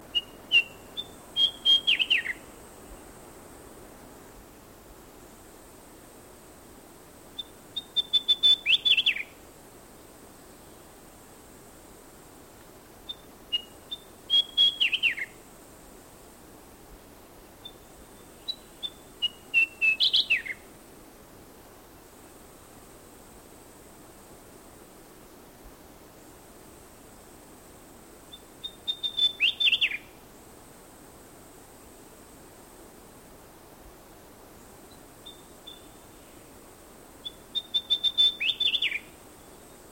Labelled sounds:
Grey-bellied Tesia (Tesia cyaniventer)
- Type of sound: song
- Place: Tonkin; Fansipan Mts., near Sapa, O Qui Ho, Vietnam
- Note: Previously published on AVoCet as AV5668. Certainty: 100%. ID determined by: not specifically indicated; recordist normally sees birds recorded and indicates if any question. GPS: estimate from Google Earth. Recorded October 19-22, 1997